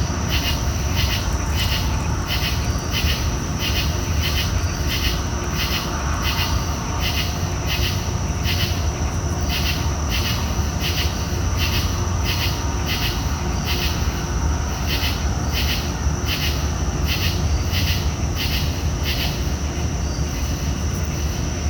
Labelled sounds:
Pterophylla camellifolia
- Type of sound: calling song